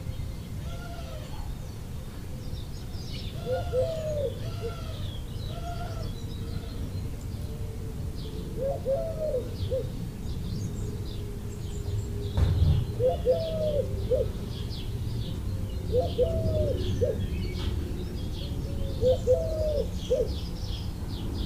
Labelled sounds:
Eurasian Collared Dove (Streptopelia decaocto)
- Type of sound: alarm call, call
- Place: Roosendaal, Roosendaal, Noord-Brabant, Netherlands
- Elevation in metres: 10
- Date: 2021-03-31 19:41